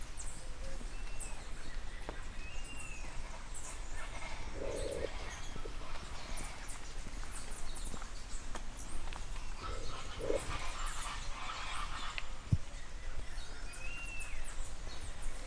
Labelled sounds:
Scaled Fruiteater (Ampelioides tschudii)
- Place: Cali, Valle del Cauca, Colombia
- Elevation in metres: 2000
- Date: 2022-12-31 11:00